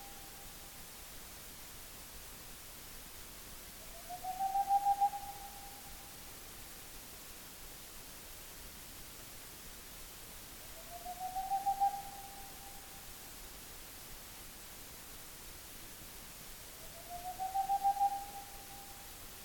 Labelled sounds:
Boreal Owl (Aegolius funereus)
- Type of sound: song